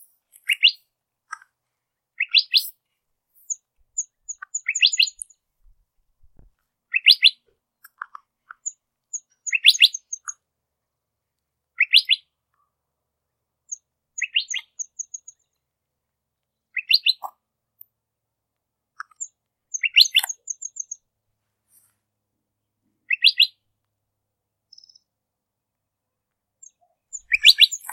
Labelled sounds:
Curve-billed Thrasher (Toxostoma curvirostre)
- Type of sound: song
- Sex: male
- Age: adult
- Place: Tucson, Pima County, Arizona, United States
- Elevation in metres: 800
- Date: 2019-04-04 13:00
- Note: Saguaro Desert Tascam DR-05 Audacity